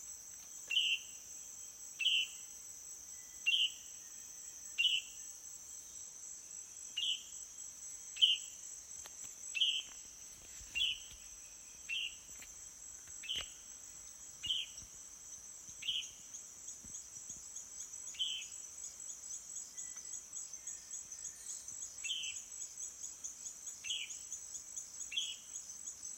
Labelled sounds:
White-breasted Wood Wren (Henicorhina leucosticta)
- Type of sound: alarm call
- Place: Plantation Road, Panama Province, Panama
- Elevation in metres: 120
- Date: 2021-04-27 10:00
- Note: Calling from the ground and 2m away